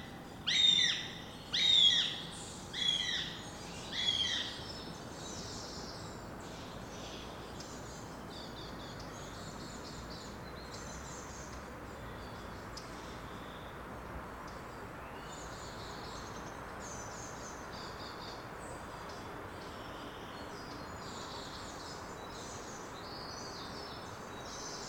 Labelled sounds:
Northern Goshawk (Accipiter gentilis)